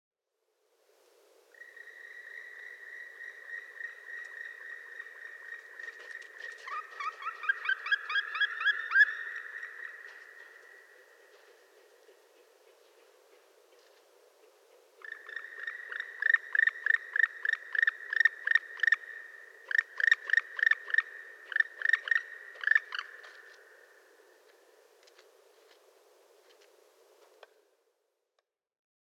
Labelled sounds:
Black Woodpecker (Dryocopus martius)
- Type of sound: call, flight call, song
- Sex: female, male
- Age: adult
- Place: Gmina Giby (near Głęboki Bród), sejneński, Podlaskie, Poland
- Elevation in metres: 130
- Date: 2024-03-13 16:00
- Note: Approaching male and departing female from the same tree using to evening territorial song by both sexes before going to rest to the hollow